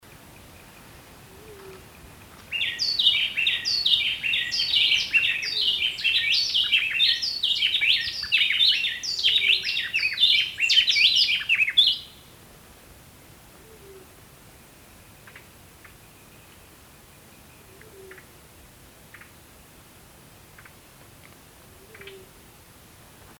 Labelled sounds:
Grey-breasted Wood Wren (Henicorhina leucophrys)
- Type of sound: call, song
- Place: Pichincha: Tandayapa ridge 3 km SSW Tandayapa, Ecuador
- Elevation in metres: 2250
- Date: 2005-10-11 06:35
- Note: 2 countersinging birds or a pair duetting, possibly one of these birds the same as photo and blood sample. Humid forest